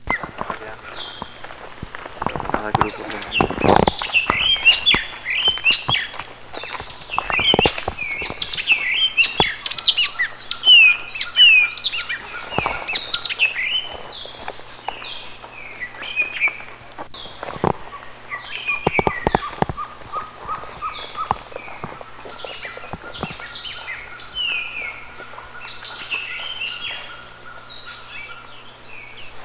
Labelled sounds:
Dusky Tit (Melaniparus funereus)
- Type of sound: song
- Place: Kakamega Forest, Kenya
- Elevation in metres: 1570
- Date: 2000-07-16